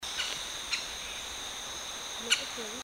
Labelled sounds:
Velasquez's Woodpecker (Melanerpes santacruzi)
- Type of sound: call
- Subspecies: santacruzi
- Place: Finca El Pilar, San Cristobal El Bajo, Sacatepequez, Guatemala
- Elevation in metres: 1700
- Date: 2013-03-04 08:30